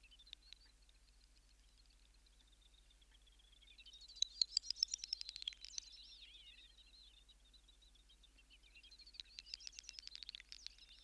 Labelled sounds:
Great Snipe (Gallinago media)